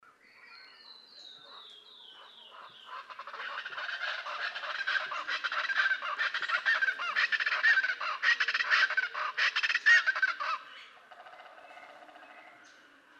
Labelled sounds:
Rufous-bellied Chachalaca (Ortalis wagleri)
- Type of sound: call, song
- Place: Cañón Cieneguilla, Alamos, Sonora, MX, Mexico
- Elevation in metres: 400
- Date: 2018-05-14 06:59